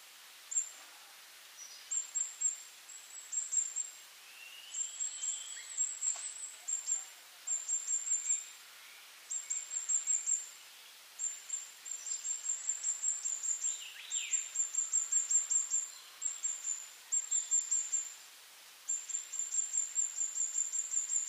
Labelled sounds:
Common Firecrest (Regulus ignicapilla)